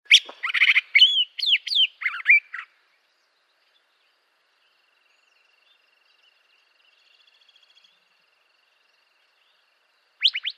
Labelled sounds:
Curve-billed Thrasher (Toxostoma curvirostre)
- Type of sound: call, song
- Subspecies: celsum
- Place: Portal, Arizona, United States
- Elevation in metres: 1400
- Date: 2014-07-28 04:59
- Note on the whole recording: 1st recording of this individual, perched up, giving first dawn vocalizations